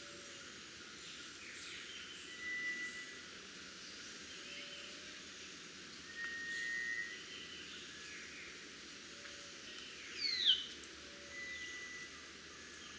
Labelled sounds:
Crimson-hooded Manakin (Pipra aureola)
- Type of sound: call